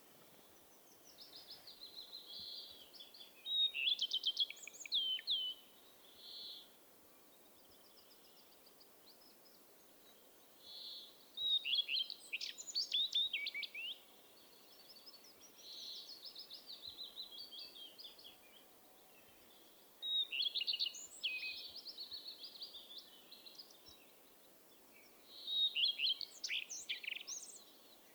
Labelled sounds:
Common Redstart (Phoenicurus phoenicurus)
- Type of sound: song